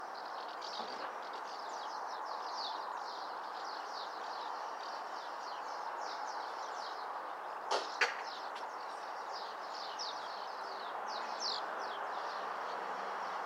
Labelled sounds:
Common House Martin (Delichon urbicum)
- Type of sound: flight call
- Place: Fota Island Resort, Cork, County Cork, Ireland
- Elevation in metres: 20
- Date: 2022-07-13 09:30